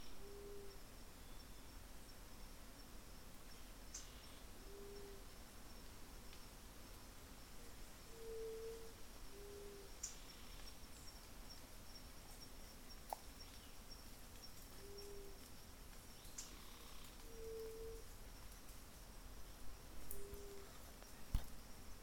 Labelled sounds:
Grey-fronted Dove (Leptotila rufaxilla)
- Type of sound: song
- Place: Botucatu, São Paulo, Brazil
- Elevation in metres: 850
- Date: 2018-05-27 09:00